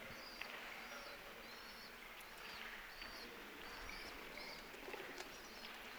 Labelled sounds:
Rock Dove (Columba livia)
- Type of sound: begging call
- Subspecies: livia
- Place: Great Britain, Highland Council, Scotland, United Kingdom
- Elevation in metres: 20
- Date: 2020-08-22 18:10
- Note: Comments: Ancestral-type rock dove. Recording modifications: No edits. Recorded using Olympus LS-P1. Habitat (inc. vegetation and level): Sea cave; the nest was in a cavity on a ledge in the cave's wall. Behaviour: The adult attending a nest from which the begging call(s) are heard. Sex (with ID cues): None. Weather and other conditions: Cloudy afternoon. Comments on other birds: None